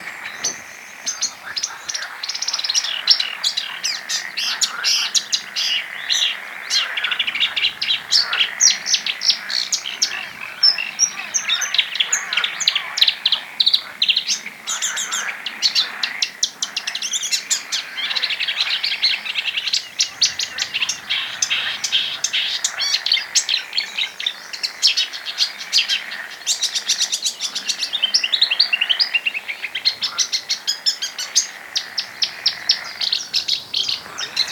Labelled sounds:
Icterine Warbler (Hippolais icterina)
- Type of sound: song
- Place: Arrondissement Antwerpen (near Kalmthout), Antwerp, Flanders, Belgium
- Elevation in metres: 20
- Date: 2021-05-29 10:00